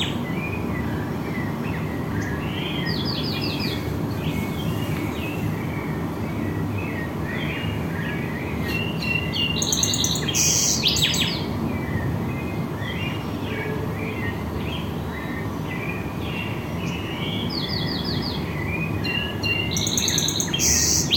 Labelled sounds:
Song Sparrow (Melospiza melodia)
- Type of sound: song